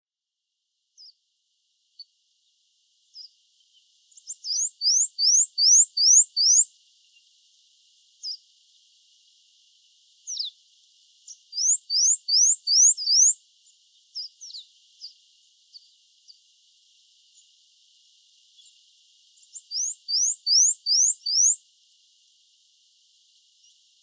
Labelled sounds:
Cape Penduline Tit (Anthoscopus minutus)
- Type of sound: call
- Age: adult
- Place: City of Matlosana (near Dominion Reefs), Southern DC, North West, South Africa
- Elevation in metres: 1400
- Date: 2021-09-11 07:00
- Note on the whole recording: Flock calling while foraging among thorn trees near small spruit. Also some short, sharp calls can be heard